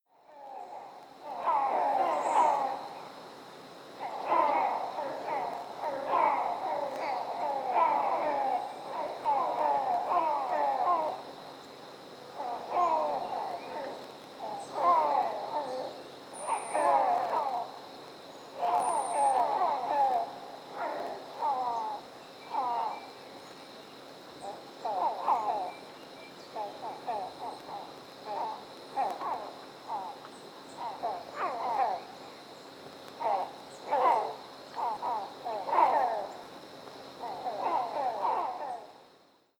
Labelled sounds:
Rufous Hornbill (Buceros hydrocorax)
- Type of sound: call
- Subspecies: mindanensis
- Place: Mount Apo National Park, Mindanao, Philippines
- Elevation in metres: 1600
- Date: 1985-03-22 09:00
- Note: calls of flock of c 10 birds